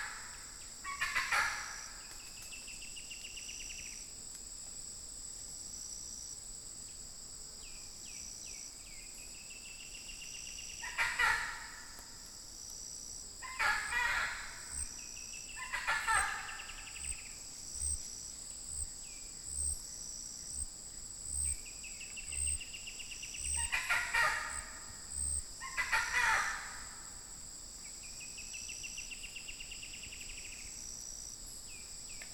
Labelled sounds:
Red-throated Caracara (Ibycter americanus)
- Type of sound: call